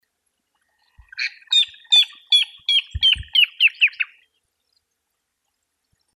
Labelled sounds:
Greater Thornbird (Phacellodomus ruber)
- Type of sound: song
- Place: rio javaés e arredores, Lagoa da Confusão, Tocantins, Brazil
- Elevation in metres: 180
- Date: 2017-07-10 07:00